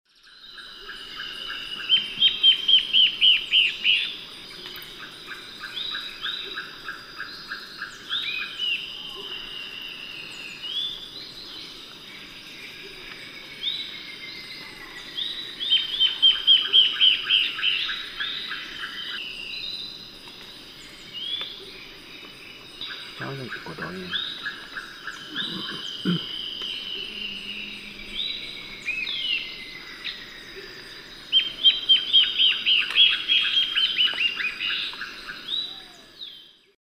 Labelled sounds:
Peruvian Warbling Antbird (Hypocnemis peruviana)
- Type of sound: call, duet, song
- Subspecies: saturata
- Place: Napo: Río Hollín 17 road km NE Archidona, Ecuador
- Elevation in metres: 750
- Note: Moore et al. 2013: Bird Sounds of Ecuador DVD At dawn. Intervals shortened